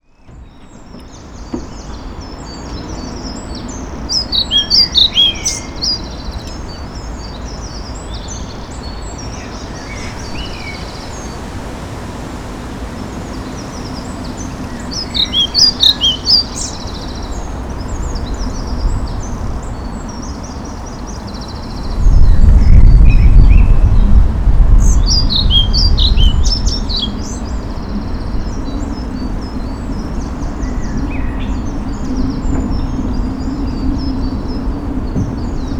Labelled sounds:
European Pied Flycatcher (Ficedula hypoleuca)
- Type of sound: song
- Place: Nagshead RSPB -- Lower Hide, Forest of Dean District, Gloucestershire, England, United Kingdom
- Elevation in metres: 80
- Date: 2022-04-23 11:14